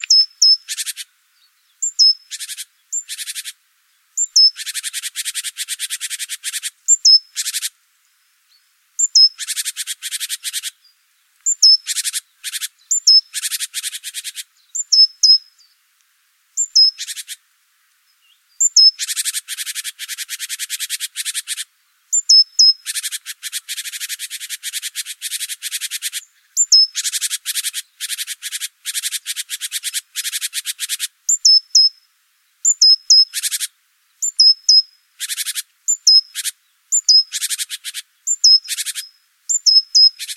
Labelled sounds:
Great Tit (Parus major)
- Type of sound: alarm call
- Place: Bentveld, Zandvoort, Noord-Holland, Netherlands
- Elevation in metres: 0
- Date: 2017-03-28 10:00